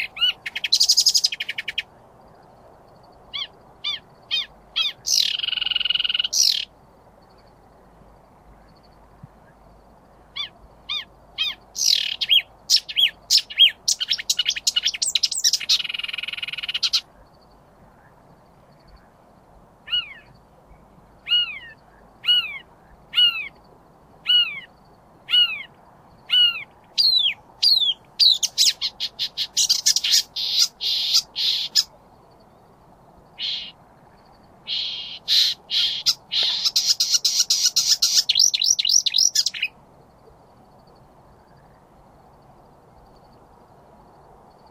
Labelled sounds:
Marsh Warbler (Acrocephalus palustris)
- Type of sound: song